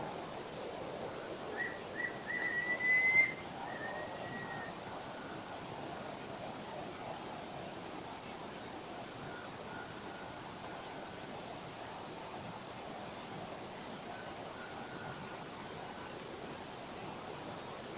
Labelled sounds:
Western Striolated Puffbird (Nystalus obamai)
- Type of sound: song
- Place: V/ San Martin Mocoa, Putumayo, Colombia
- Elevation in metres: 1300
- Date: 2015-12-12 08:00
- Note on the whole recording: Estos registros representan los primeras grabaciones de esta especie para Colombia